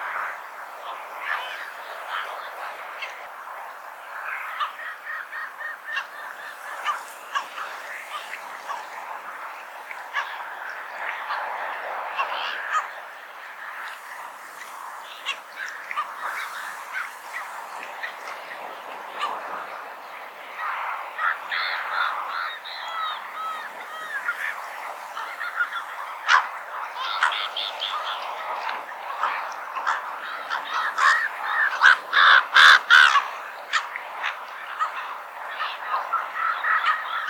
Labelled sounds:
Slender-billed Gull (Chroicocephalus genei)
- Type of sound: call